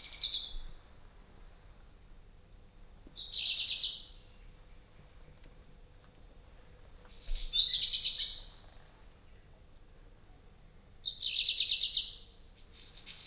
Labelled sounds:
Black Redstart (Phoenicurus ochruros)
- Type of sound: song